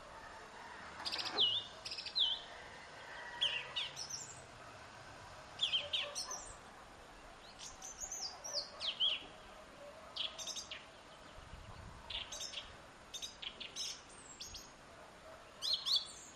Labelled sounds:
Song Thrush (Turdus philomelos)
- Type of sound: song